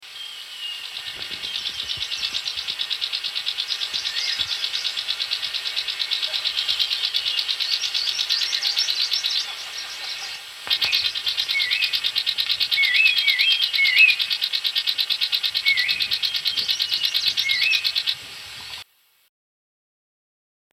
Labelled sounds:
Brown Bush Warbler (Locustella luteoventris)
- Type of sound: song
- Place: Mount Victoria, Myanmar